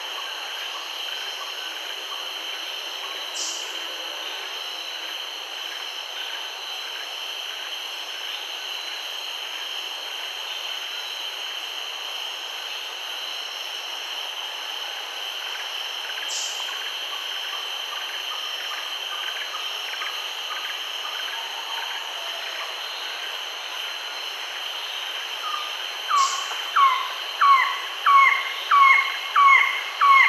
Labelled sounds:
Red-naped Trogon (Harpactes kasumba)
- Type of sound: song